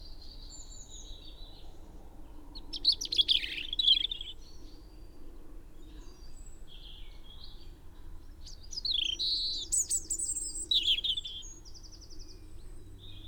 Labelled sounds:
European Robin (Erithacus rubecula)
- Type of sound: song
- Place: Ryedale District (near West Lutton), North Yorkshire, England, United Kingdom
- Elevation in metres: 100
- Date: 2017-01-30 07:55